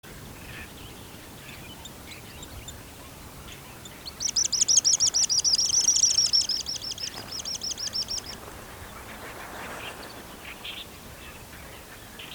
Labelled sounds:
Little Stint (Calidris minuta)
- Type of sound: call
- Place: Karaulbazar District, Bukhara Province, Uzbekistan
- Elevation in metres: 220
- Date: 2014-05-08 07:00